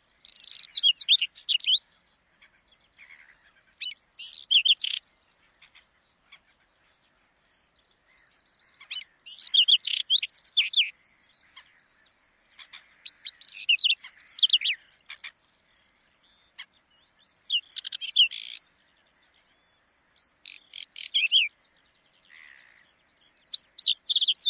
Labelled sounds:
Whinchat (Saxicola rubetra)